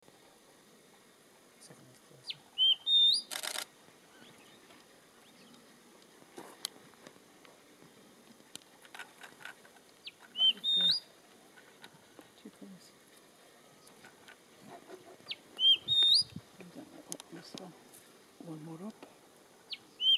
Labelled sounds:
Southern Scrub Robin (Drymodes brunneopygia)
- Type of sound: song
- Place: Yaapeet, Yarriambiack Shire, Victoria, Australia
- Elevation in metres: 80
- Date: 2022-03-12 08:47